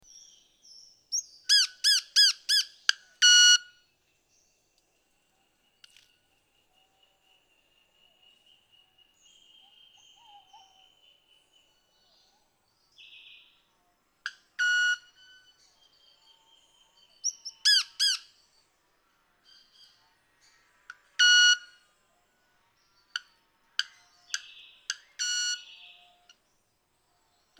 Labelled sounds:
Club-winged Manakin (Machaeropterus deliciosus)
- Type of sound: lekking
- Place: Milpe, Pichincha, Ecuador
- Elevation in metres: 1100
- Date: 2012-08-25 08:20
- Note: various sounds, mostly mechanical, from a single male at the edge of a large lek